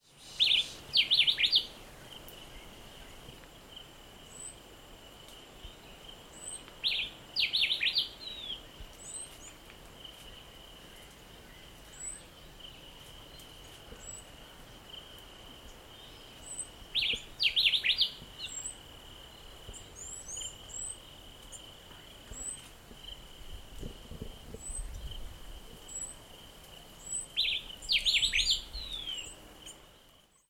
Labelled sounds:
Sombre Greenbul (Andropadus importunus)
- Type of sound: song
- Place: Satara Camp, Kruger National Park (near Kruger Park), Ehlanzeni, Mpumalanga, South Africa
- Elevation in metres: 280
- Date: 2017-04-01 16:00